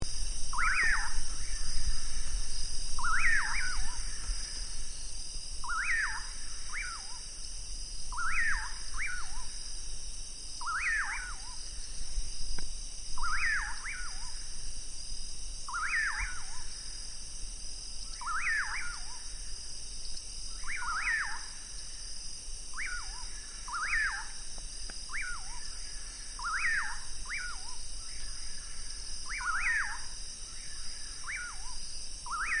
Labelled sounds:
Pauraque (Nyctidromus albicollis)
- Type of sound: song
- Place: Reserva Ecológica de Guapi Açu (REGUA), RJ, Brazil
- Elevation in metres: 30
- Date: 2011-11-12 04:15
- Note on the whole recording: Extended cut of a bird at the wetland near the volunteer dorms